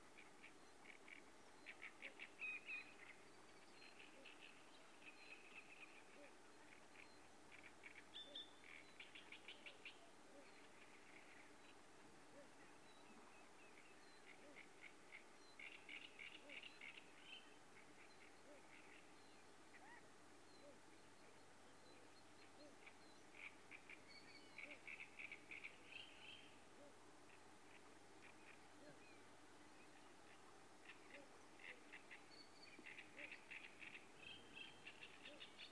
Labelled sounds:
Great Reed Warbler (Acrocephalus arundinaceus)
- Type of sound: song